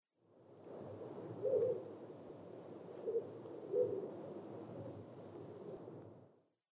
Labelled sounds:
Ural Owl (Strix uralensis)
- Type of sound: song
- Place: Skyttorp-Knypplan area, Uppland, Sweden
- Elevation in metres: 70
- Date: 2013-02-26 21:30
- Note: A rather hoarsely calling individual, female?